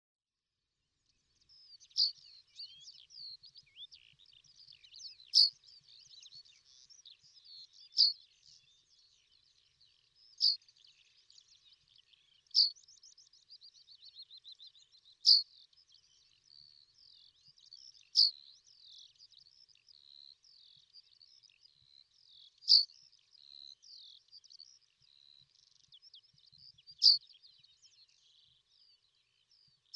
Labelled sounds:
Yellowhammer (Emberiza citrinella)
- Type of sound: call
- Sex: male
- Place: El Puerto, Somiedo, Asturies, Spain
- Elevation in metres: 1500
- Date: 2021-04-22 09:30